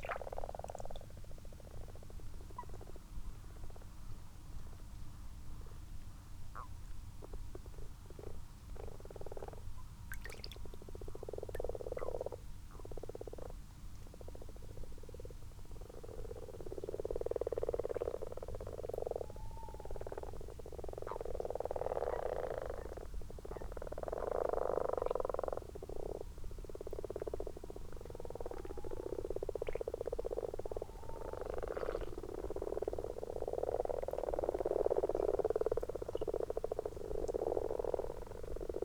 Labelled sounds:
Common Frog (Rana temporaria)
- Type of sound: advertisement call